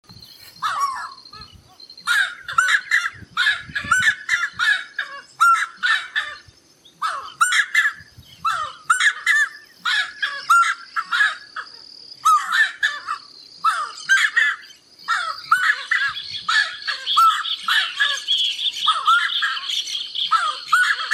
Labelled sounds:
Giant Wood Rail (Aramides ypecaha)
- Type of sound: song
- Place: Piscicultura - Goiânia, Goiânia, Goiás, Brazil
- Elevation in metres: 700
- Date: 2018-10-25 16:44